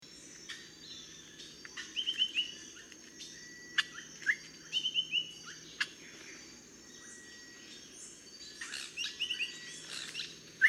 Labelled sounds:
Piratic Flycatcher (Legatus leucophaius)
- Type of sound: call, song
- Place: Peperpot, Commewijne, Suriname
- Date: 2007-03-14
- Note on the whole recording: Interacting with Crested Oropendola. Also: Cinereous Tinamou, Buff-breasted Wren